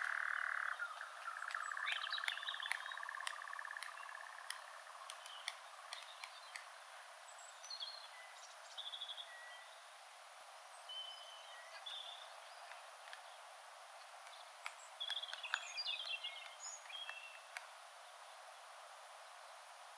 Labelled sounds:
European Nightjar (Caprimulgus europaeus)